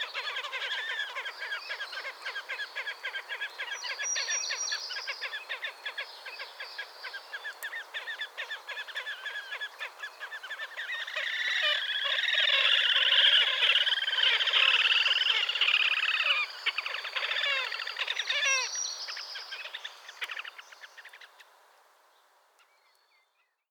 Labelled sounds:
Horned Grebe (Podiceps auritus)
- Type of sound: song